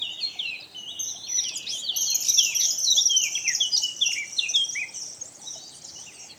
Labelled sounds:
Common Kingfisher (Alcedo atthis)
- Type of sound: flight call
- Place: Entroncamento da Ribeira da Assêca e Pego do Inferno, Tavira, Faro, Portugal
- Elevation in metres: 10
- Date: 2020-05-18 07:53